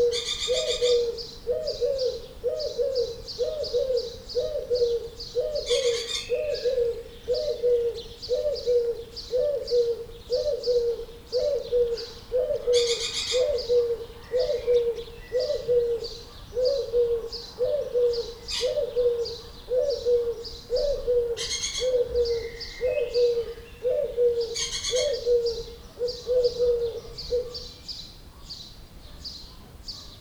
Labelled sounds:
Eurasian Collared Dove (Streptopelia decaocto)